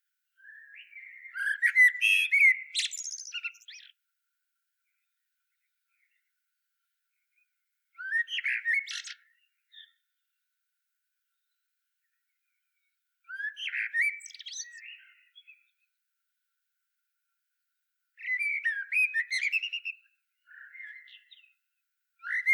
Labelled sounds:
Common Blackbird (Turdus merula)
- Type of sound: song